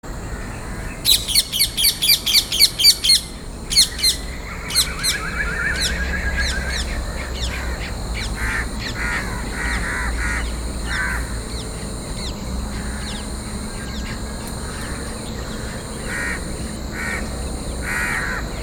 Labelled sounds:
Rose-ringed Parakeet (Psittacula krameri)
- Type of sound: call
- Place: Bardez (near Calangute), North Goa, Goa, India
- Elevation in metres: 10
- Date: 2014-11-29 06:00